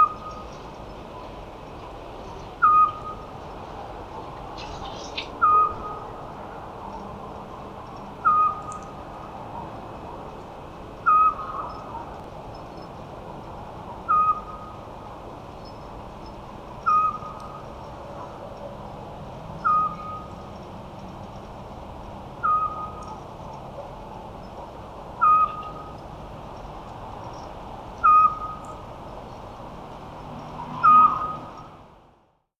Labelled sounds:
Eurasian Scops Owl (Otus scops)
- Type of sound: song